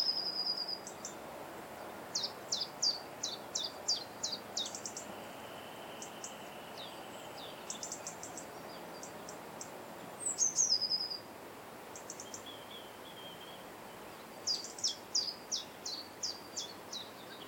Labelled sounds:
Eurasian Blue Tit (Cyanistes caeruleus)